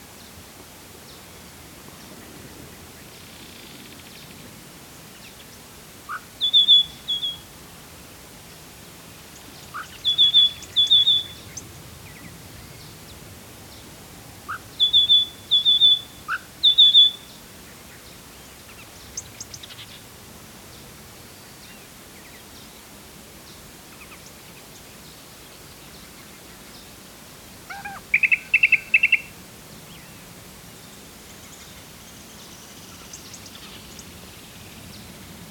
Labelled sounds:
Patagonian Mockingbird (Mimus patagonicus)
- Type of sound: song